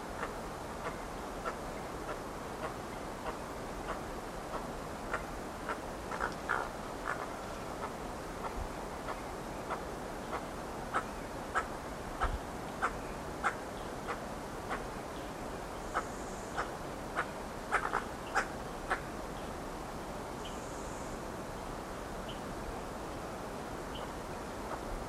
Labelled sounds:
White-throated Toucanet (Aulacorhynchus albivitta)
- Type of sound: song